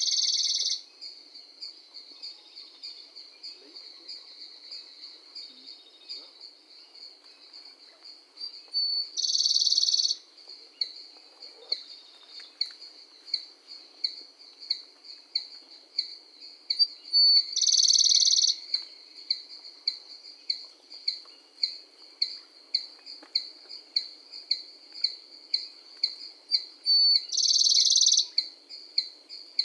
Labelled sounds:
Brown Emutail (Bradypterus brunneus)
- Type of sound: song